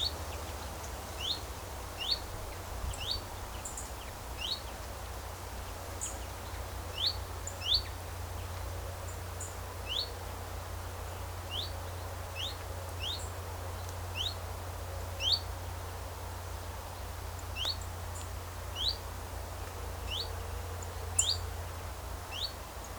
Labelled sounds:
Common Chiffchaff (Phylloscopus collybita)
- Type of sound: call